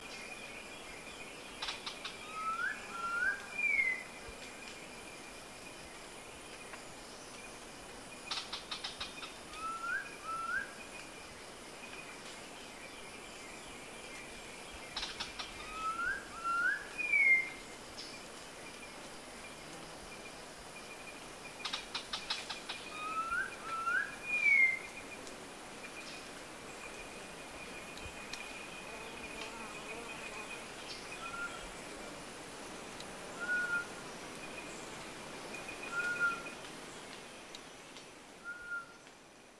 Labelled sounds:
White-tailed Alethe (Alethe diademata)
- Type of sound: song
- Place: Parc National d'Azagny, Ivory Coast
- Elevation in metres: 10
- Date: 2017-05-02 10:30